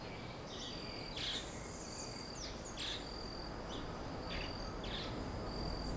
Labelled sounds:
Grey-breasted Martin (Progne chalybea)
- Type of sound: flight call, song
- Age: adult
- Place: São Sebastião, Praia da Juréia São Paulo-SP Brasil, Brazil
- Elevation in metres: 10
- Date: 2022-09-27 7:33
- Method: in the hand